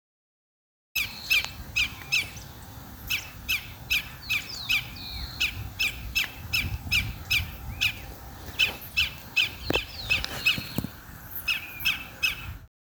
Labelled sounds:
Greater Yellowlegs (Tringa melanoleuca)
- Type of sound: alarm call
- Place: Temuco, Cautín, Araucanía, Chile
- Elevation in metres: 120
- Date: 2022-12-21 19:00